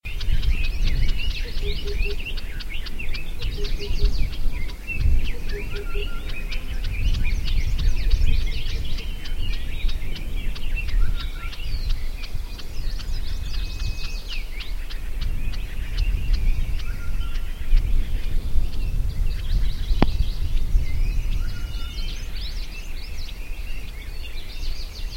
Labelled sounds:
Blunt-winged Warbler (Acrocephalus concinens)
- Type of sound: call
- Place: Hunan province Hu Ping Shan, China
- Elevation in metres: 1800
- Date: 2010-05-24